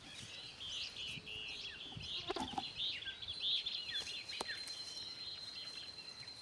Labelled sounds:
Yellow-bellied Elaenia (Elaenia flavogaster)
- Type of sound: song
- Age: adult
- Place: Córrego Batalha, Paracatu, Minas Gerais, Brazil
- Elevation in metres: 950
- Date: 2023-09-28 8:35
- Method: in the hand